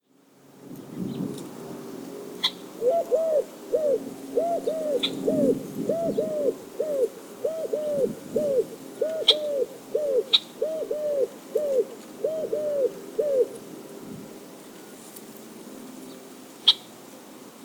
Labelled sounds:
Eurasian Collared Dove (Streptopelia decaocto)
- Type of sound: Song
- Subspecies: decaocto
- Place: Benson, Cache County, Utah, United States
- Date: 2012-04-05 12:52
- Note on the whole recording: Interval shortened